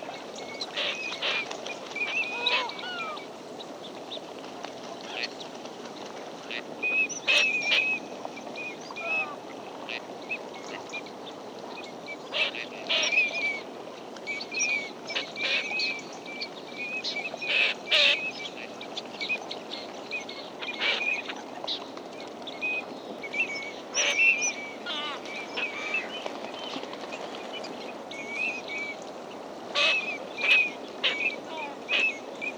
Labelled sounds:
Eurasian Teal (Anas crecca)
- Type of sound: call